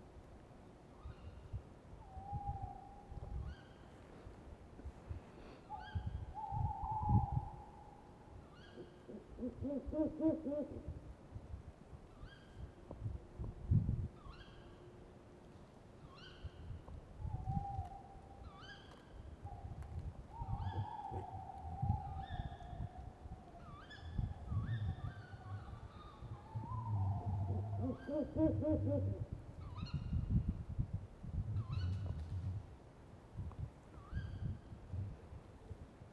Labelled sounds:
Ural Owl (Strix uralensis)